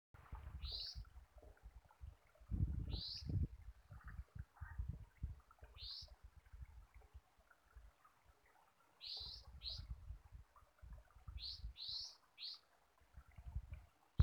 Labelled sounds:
Baglafecht Weaver (Ploceus baglafecht)
- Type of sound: call
- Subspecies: reichenowi
- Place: ngaramtoni, arusha, Tanzania
- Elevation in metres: 1400
- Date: 2017-06-13 14:57
- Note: bird seen water bathing while calling